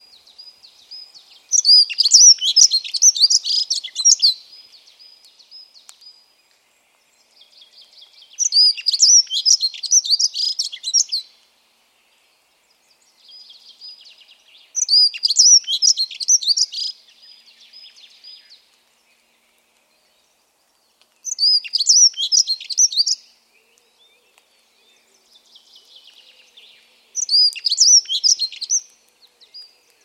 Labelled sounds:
Dunnock (Prunella modularis)
- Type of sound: song
- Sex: male
- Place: Saint-Julien-Molhesabate, Haute-Loire, Auvergne-Rhône-Alpes, France
- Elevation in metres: 1300
- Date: 2019-03-16 08:00
- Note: oiseau à 2 m de hauteur et à environ 10m de moi